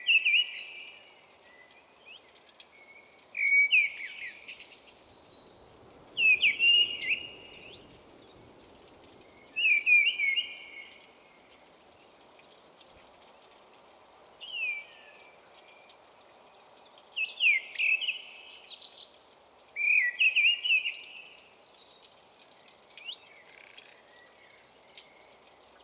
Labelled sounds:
Mistle Thrush (Turdus viscivorus)
- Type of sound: song